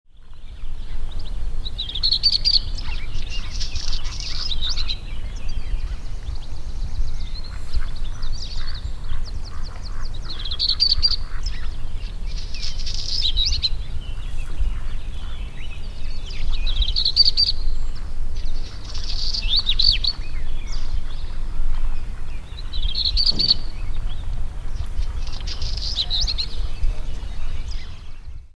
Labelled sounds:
Black Redstart (Phoenicurus ochruros)
- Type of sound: song
- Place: Le Hucel, Thollon-les-Mémises, Haute-Savoie, France
- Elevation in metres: 900
- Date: 2013-04-23